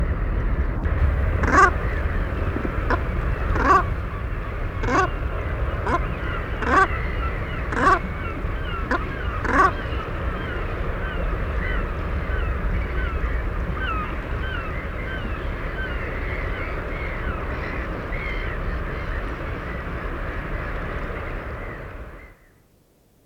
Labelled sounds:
Brant Goose (Branta bernicla)
- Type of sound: call
- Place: Suffolk Coastal District, Suffolk, England, United Kingdom
- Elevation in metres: 0
- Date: 2000-04-22
- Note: Brent goose call ... RSPB Havergate Island ...not filtered ... parabolic ... downloaded in mono ... background noise ... recorded mid morning